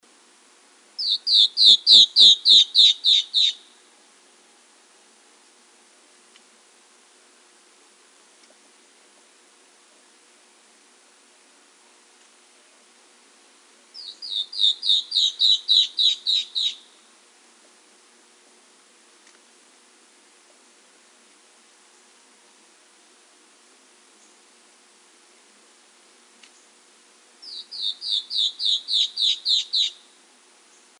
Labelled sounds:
Star-throated Antwren (Rhopias gularis)
- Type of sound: song
- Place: Macaé de Cima, Nova Friburgo, RJ, Brazil
- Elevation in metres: 900
- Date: 1999-06-30 09:55
- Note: Disturbed montane forest